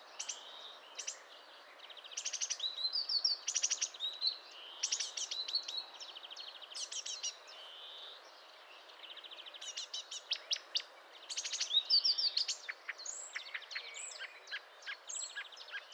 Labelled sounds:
Marsh Warbler (Acrocephalus palustris)
- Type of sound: song